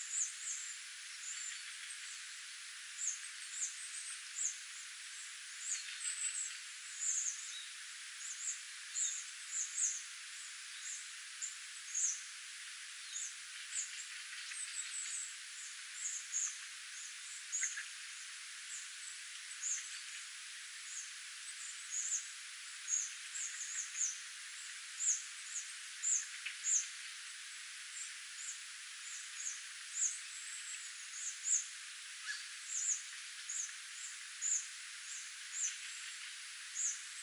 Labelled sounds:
Hawfinch (Coccothraustes coccothraustes)
- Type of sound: call